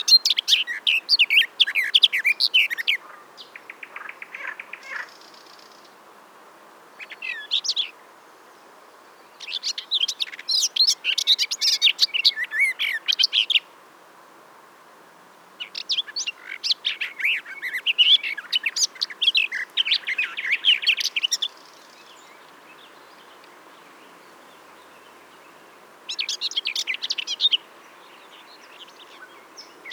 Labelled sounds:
Garden Warbler (Sylvia borin)
- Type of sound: song